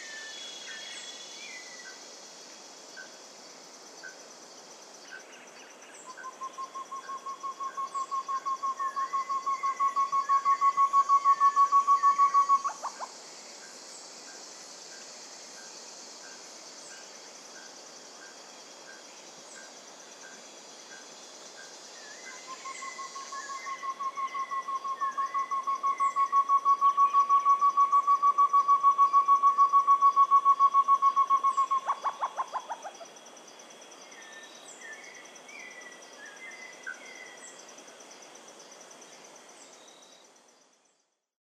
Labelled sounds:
Short-tailed Antthrush (Chamaeza campanisona)
- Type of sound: song